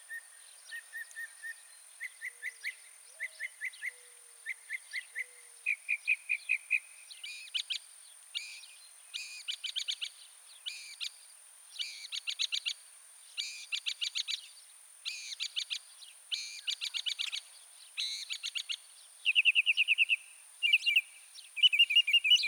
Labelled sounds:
Northern Mockingbird (Mimus polyglottos)
- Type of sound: song